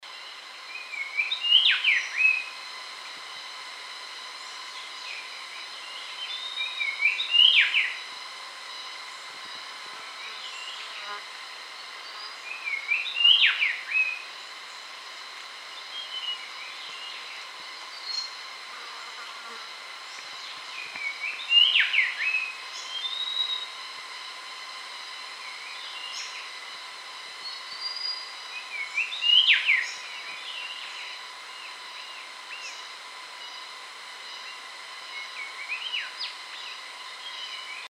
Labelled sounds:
Sulphur-vented Whistler (Pachycephala sulfuriventer)
- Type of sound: song
- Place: Wolo, Kolaka Regency, South East Sulawesi, Indonesia
- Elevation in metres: 1950
- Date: 2018-09-19 10:10